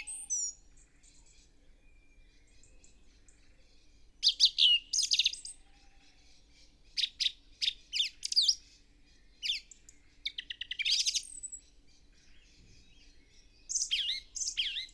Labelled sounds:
Song Thrush (Turdus philomelos)
- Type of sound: song